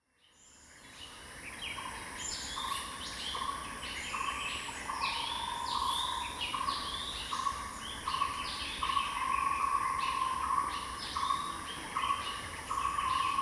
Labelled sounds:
Blue-throated Barbet (Psilopogon asiaticus)
- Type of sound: call, song
- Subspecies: davisoni
- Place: Kaeng Krachan National Park, KM 26-29, Phetchaburi, Thailand
- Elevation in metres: 900
- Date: 2017-12-12 09:30